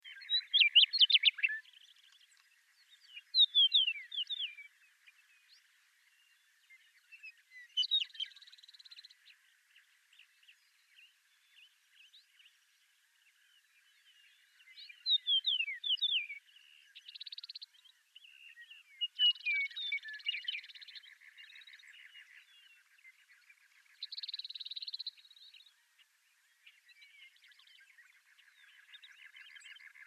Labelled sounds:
Western Meadowlark (Sturnella neglecta)
- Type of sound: call, song
- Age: adult
- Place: State Line Road, Hidalgo County, New Mexico, United States
- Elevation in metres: 1200
- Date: 2020-03-20 06:58
- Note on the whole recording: both species seem to be present, potentially resident Easterns and certainly migratory Westerns; most rattles believed to be Western